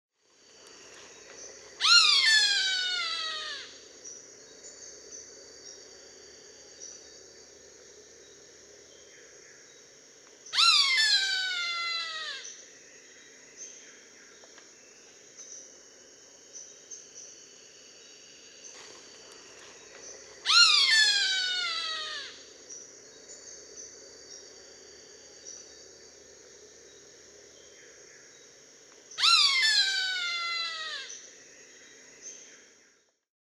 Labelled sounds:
Slender-billed Kite (Helicolestes hamatus)
- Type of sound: call
- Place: Chocopot, Paramaribo outskirts, Suriname
- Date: 2014-03-08 08:30